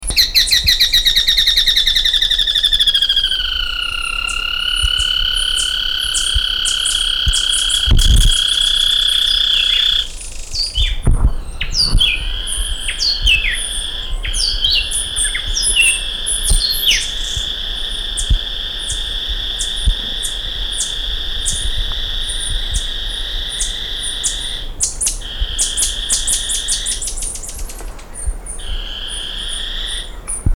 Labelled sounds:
Spillmann's Tapaculo (Scytalopus spillmanni)
- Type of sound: song
- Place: Bellavista, Tandayapa, Ecuador
- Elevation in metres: 2200
- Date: 2005-03-06 16:00